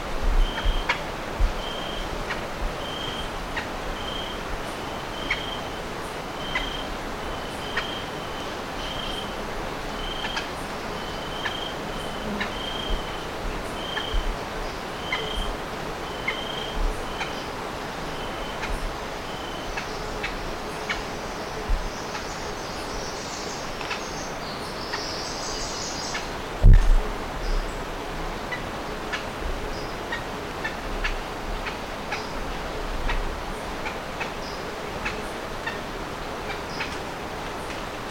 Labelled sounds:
Red-bellied Grackle (Hypopyrrhus pyrohypogaster)
- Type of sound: call